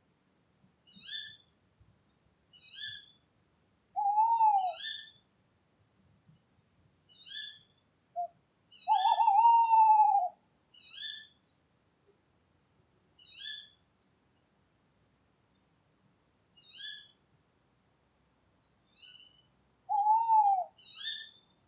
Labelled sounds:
Tawny Owl (Strix aluco)